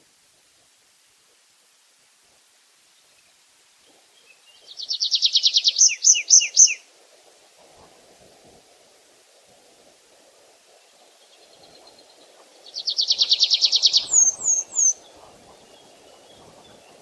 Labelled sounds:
Tree Pipit (Anthus trivialis)
- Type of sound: song